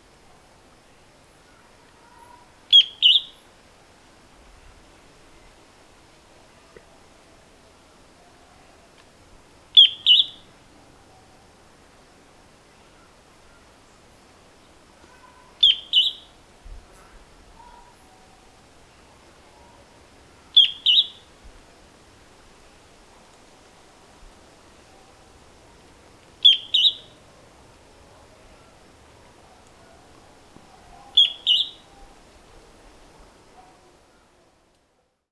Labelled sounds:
Ferruginous Antbird (Drymophila ferruginea)